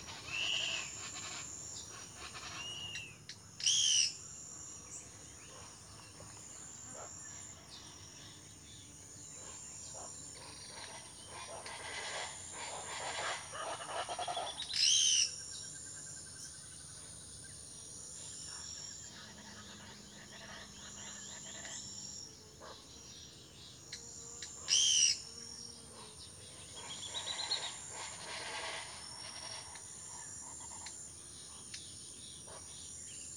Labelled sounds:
Pale-eyed Pygmy Tyrant (Atalotriccus pilaris)
- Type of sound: song